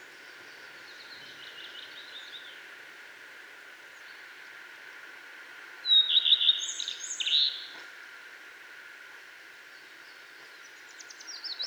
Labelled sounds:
Common Redstart (Phoenicurus phoenicurus)
- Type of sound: song